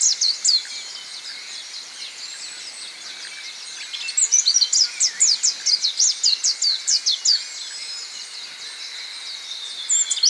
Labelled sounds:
Warbling White-eye (Zosterops japonicus)
- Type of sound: dawn song